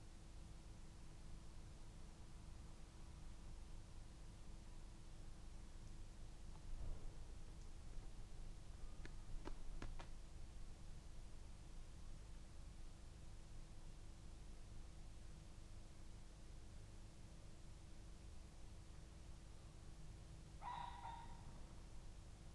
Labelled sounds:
Tawny Owl (Strix aluco)
- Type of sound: call